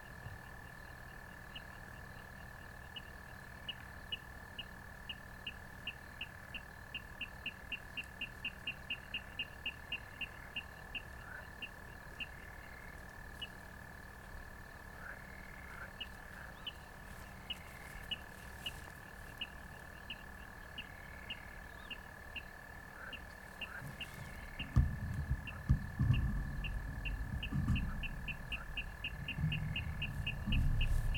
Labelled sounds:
Water Rail (Rallus aquaticus)
- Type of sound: song